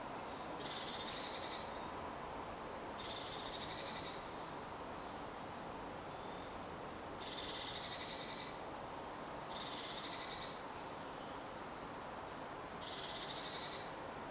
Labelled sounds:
Eurasian Blue Tit (Cyanistes caeruleus)
- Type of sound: call, churr calls
- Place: Leckford Road, Oxford, Oxfordshire, England, United Kingdom
- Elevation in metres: 70
- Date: 2021-09-04 6:26